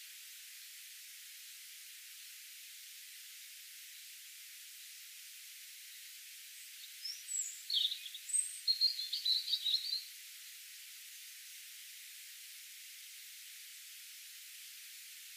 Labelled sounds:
European Robin (Erithacus rubecula)
- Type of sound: song